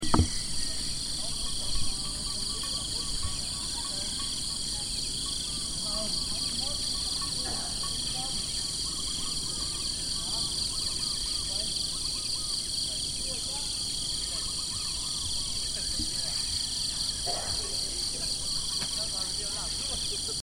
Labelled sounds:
Zebra Dove (Geopelia striata)
- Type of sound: song
- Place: Small forest fragment near to the camp of Laos university, tropical forestry excursion 2018 Vientiane Prefecture, Laos
- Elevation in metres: 220
- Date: 2018-11-05 07:30
- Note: Probably same male as XC464802